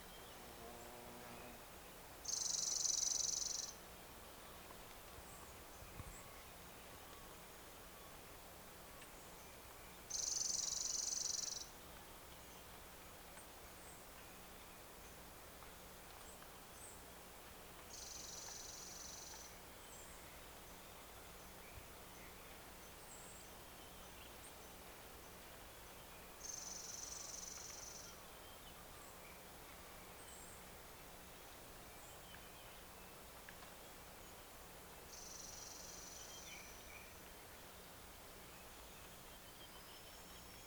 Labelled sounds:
White-sided Flowerpiercer (Diglossa albilatera)
- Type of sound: song
- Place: Reserva Natural Cerro El Ingles, Valle del Cauca, Colombia
- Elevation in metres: 2100
- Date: 2011-03-11 06:10